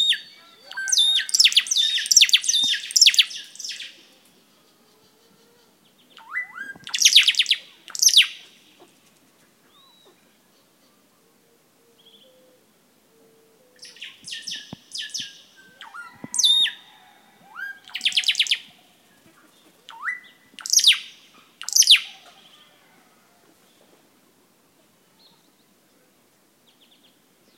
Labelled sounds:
Scrub Blackbird (Dives warczewiczi)
- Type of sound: song